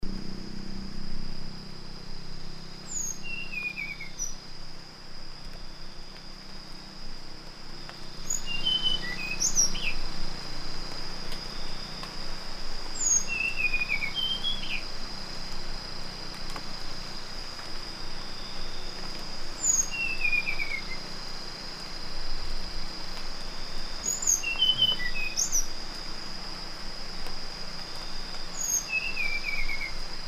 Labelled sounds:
Sulawesi Blue Flycatcher (Cyornis omissus)
- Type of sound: song
- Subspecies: omissus
- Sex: male
- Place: Sulawesi; Sedoa Valley, Indonesia
- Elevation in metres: 1250
- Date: 2011-08-09 12:20